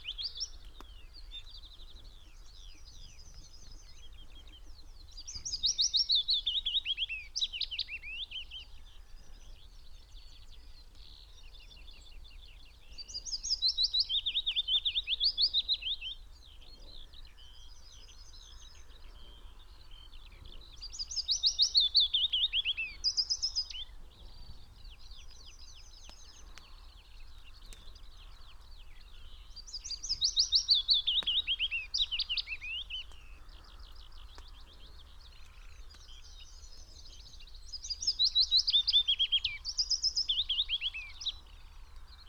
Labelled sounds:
Willow Warbler (Phylloscopus trochilus)
- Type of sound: song